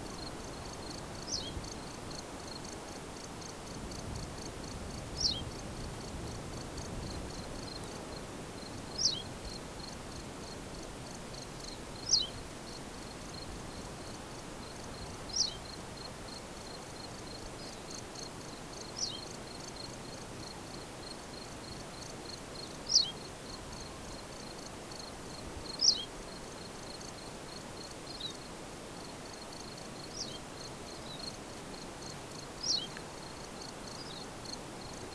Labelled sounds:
Berthelot's Pipit (Anthus berthelotii)
- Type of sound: song